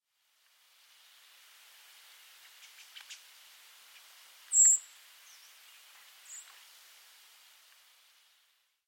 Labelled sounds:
Eyebrowed Thrush (Turdus obscurus)
- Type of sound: call, flight call
- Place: near Tang hai, Hebei, China
- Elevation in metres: 0
- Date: 2013-05-06 10:30